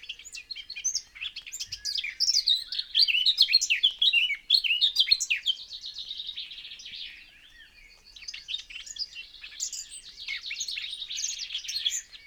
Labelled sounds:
Eurasian Blackcap (Sylvia atricapilla)
- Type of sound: song